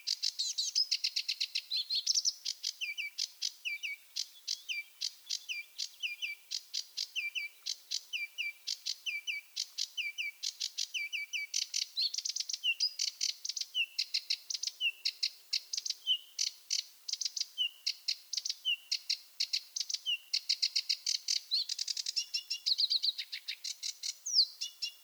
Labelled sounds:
Sedge Warbler (Acrocephalus schoenobaenus)
- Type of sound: song